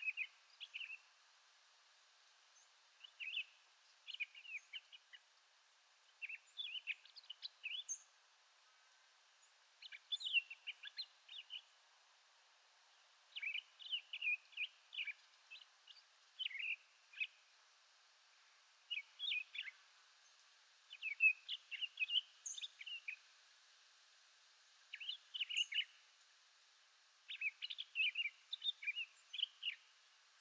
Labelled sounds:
Townsend's Solitaire (Myadestes townsendi)